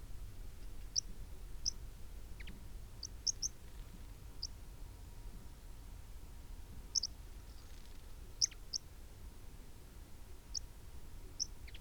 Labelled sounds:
Corn Bunting (Emberiza calandra)
- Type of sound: call